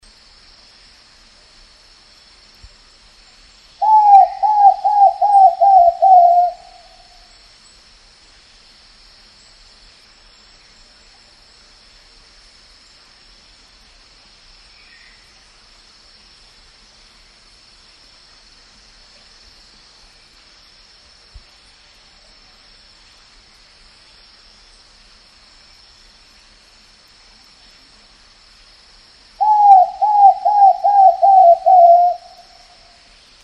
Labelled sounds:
Whiskered Pitta (Erythropitta kochi)
- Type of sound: song
- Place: Magakong Camp, Sierra Mardre Mountains, Philippines
- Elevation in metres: 760
- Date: 2010-04-03 09:13